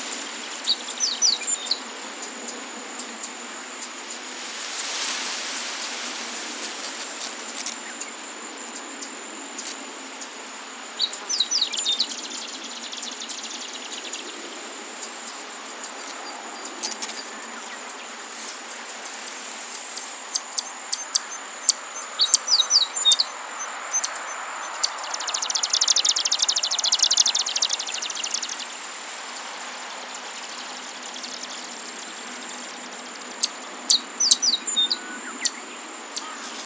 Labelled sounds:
Japanese Reed Bunting (Emberiza yessoensis)
- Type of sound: song